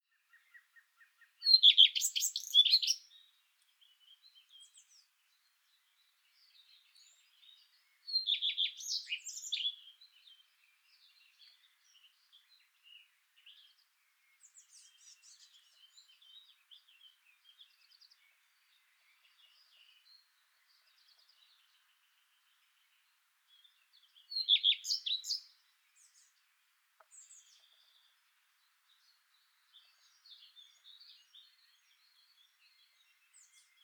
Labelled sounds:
Common Redstart (Phoenicurus phoenicurus)
- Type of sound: song
- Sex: male
- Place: Frankfurt am Main, Darmstadt, Hessen, Germany
- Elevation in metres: 170
- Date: 2021-05-01 08:00